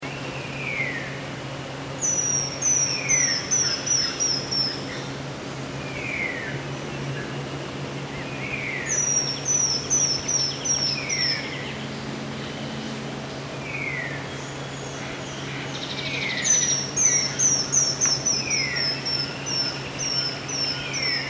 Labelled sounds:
White-eyed Stipplethroat (Epinecrophylla leucophthalma)
- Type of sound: song
- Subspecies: sordida
- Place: Parauapebas, Para, Brazil
- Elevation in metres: 440
- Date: 2020-02-24 07:00